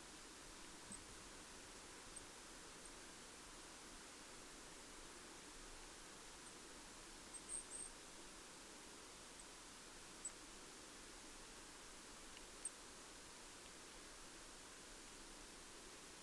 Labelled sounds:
Goldcrest (Regulus regulus)
- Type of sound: call